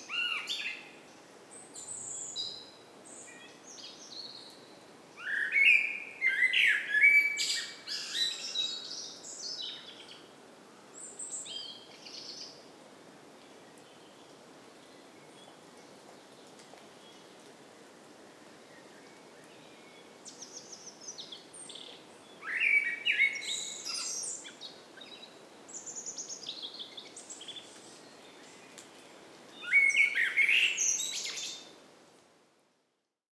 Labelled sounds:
Common Blackbird (Turdus merula)
- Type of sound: song